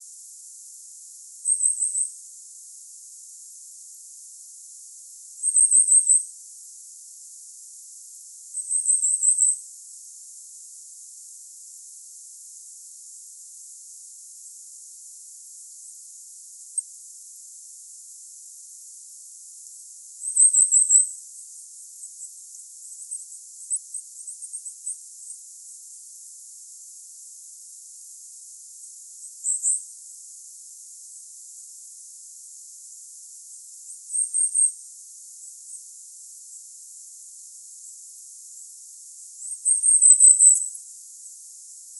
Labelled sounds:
Goldcrest (Regulus regulus)
- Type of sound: call
- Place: Augsburg, Lech km 47, 0--km 50, 4, Germany
- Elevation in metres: 500
- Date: 2013-10-01 08:00
- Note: in a backwater of river Lech km: 50,3 -....sound was trapped